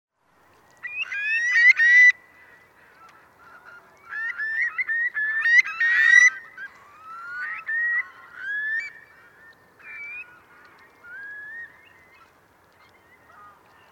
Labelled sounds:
Eurasian Curlew (Numenius arquata)
- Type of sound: call
- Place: Uitkerkse polders, West-Vlaanderen, Belgium
- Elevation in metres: 0
- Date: 2020-09-10 07:00
- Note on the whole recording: Calls of a large group roosting, at dawn